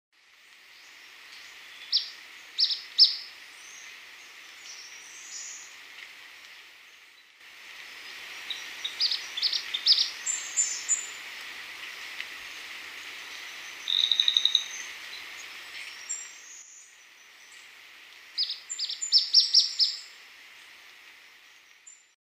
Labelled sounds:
Ornate Flycatcher (Myiotriccus ornatus)
- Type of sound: agitated calls, song
- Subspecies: stellatus
- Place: Esmeraldas: El Cristal Alto, Río Pachamama valley, Ecuador
- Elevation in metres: 1250